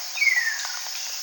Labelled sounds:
Chestnut-capped Babbler (Timalia pileata)
- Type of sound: call
- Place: Nam Kam Nature Reserve, Chiang Rai, Thailand
- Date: 2017-12-13 09:01